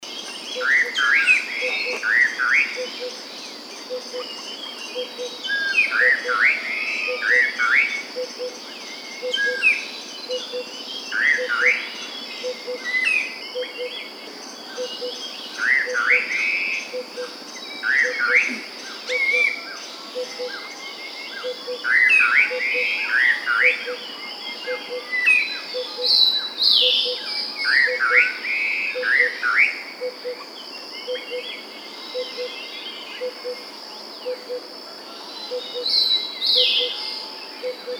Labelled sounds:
Rusty Laughingthrush (Pterorhinus poecilorhynchus)
- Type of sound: song
- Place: Kwanghua (nr Fireflies), Zhuqi Township, Chiayi County, Taiwan
- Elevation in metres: 1200
- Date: 2014-05-03 12:13